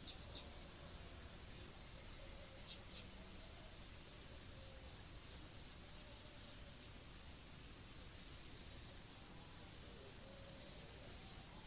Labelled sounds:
Lesser Kestrel (Falco naumanni)